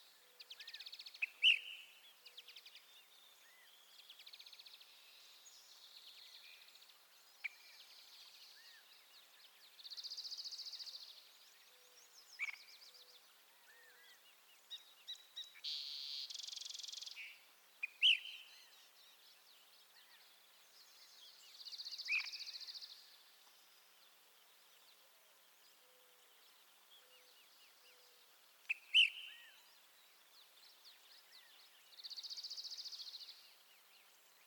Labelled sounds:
Ash-throated Flycatcher (Myiarchus cinerascens)
- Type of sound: call